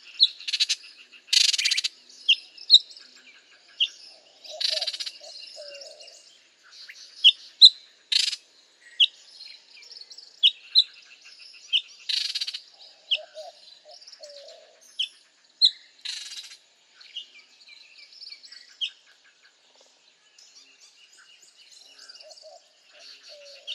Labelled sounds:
Streak-backed Oriole (Icterus pustulatus)
- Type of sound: dawn song